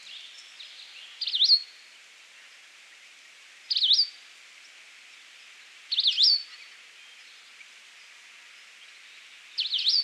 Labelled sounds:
Protea Canary (Crithagra leucoptera)
- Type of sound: song